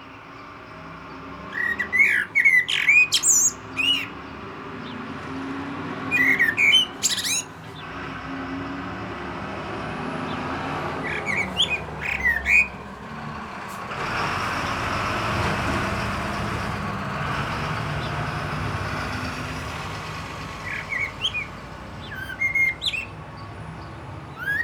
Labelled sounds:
Common Blackbird (Turdus merula)
- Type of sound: song